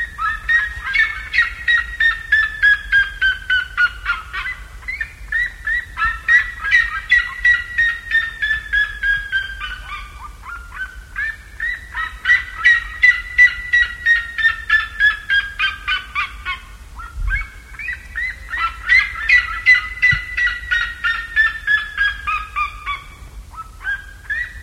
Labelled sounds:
Red-legged Seriema (Cariama cristata)
- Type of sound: call?